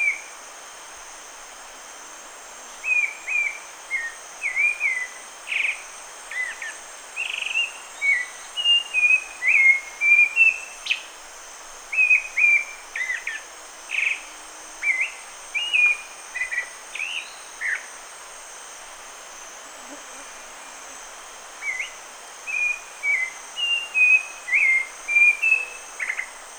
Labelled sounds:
Hauxwell's Thrush (Turdus hauxwelli)
- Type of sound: canto